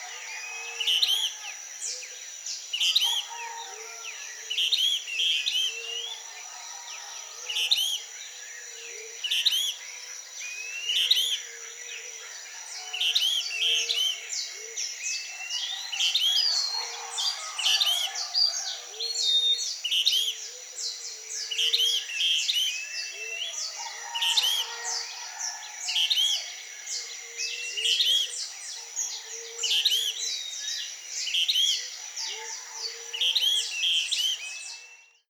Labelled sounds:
Yellow-bellied Elaenia (Elaenia flavogaster)
- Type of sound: song
- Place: Mana Dulce, Cundinamarca, Colombia
- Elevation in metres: 380
- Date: 2020-04-04 05:30
- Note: dawnsong